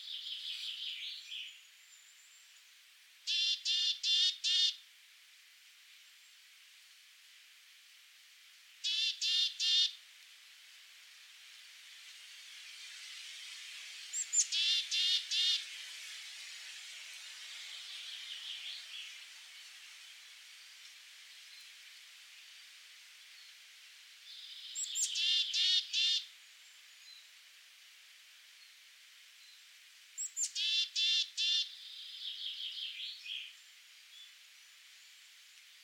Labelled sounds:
Willow Tit (Poecile montanus)
- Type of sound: alarm call